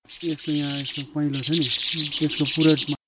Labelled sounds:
Hoary-throated Barwing (Actinodura nipalensis)
- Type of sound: alarm call
- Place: Eaglenest Wildlife Sanctuary, Arunachal Pradesh, India
- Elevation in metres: 2200
- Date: 2010-12-10 16:00